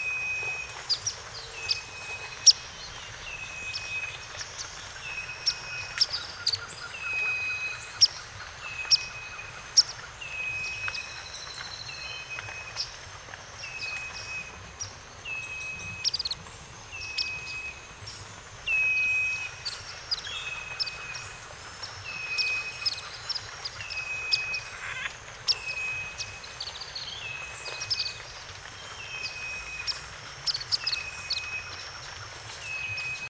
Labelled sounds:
White-thighed Swallow (Atticora tibialis)
- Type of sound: call